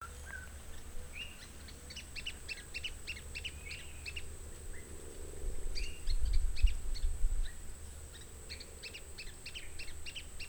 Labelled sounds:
Yellow Tyrannulet (Capsiempis flaveola)
- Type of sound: song
- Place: Torti, San Francisco Nature Reserve, Panama
- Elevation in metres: 320
- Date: 2017-02-21 08:42
- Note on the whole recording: Three Yellow Tyrannulets were in view during this recording